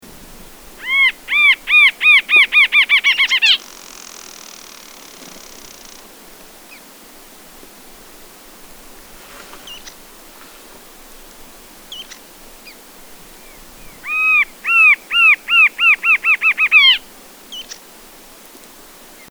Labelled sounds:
Rufous-capped Antshrike (Thamnophilus ruficapillus)
- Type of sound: song
- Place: Alto Caparaó, Espírito Santo, Brazil
- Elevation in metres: 2600
- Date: 2016-09-23 07:30